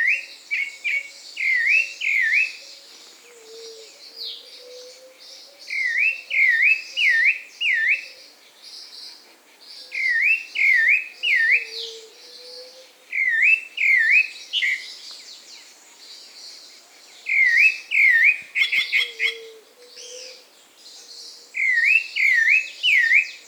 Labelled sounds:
Pale-breasted Thrush (Turdus leucomelas)
- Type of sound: song